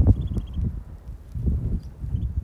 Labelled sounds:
Snow Bunting (Plectrophenax nivalis)
- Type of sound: flight call
- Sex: male
- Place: Exnaboe, Shetland Islands, Scotland, United Kingdom
- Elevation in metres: 80
- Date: 2023-09-24 14:30
- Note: Calls from bird after taking off